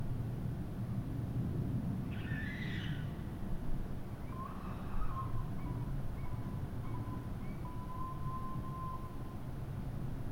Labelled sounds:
Tawny Owl (Strix aluco)
- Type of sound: nocturnal flight call
- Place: Bodegraven, Bodegraven-Reeuwijk, Zuid-Holland, Netherlands
- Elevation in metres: 0
- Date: 2021-01-25 0:36